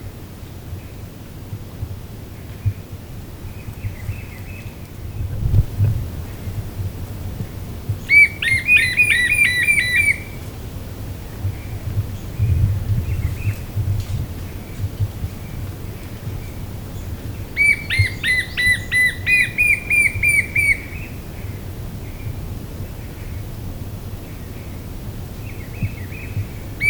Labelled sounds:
White-shouldered Fire-eye (Pyriglena leucoptera)
- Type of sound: song